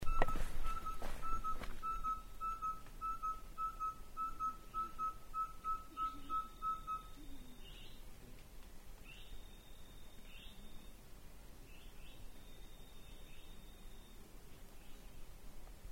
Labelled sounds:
Cloud-forest Pygmy Owl (Glaucidium nubicola)
- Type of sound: song
- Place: Montezuma Peak Road, Pueblo Rico, Risaralda, W Andes - Tatama National Park, Colombia
- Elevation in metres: 2350
- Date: 2012-05-02 7:30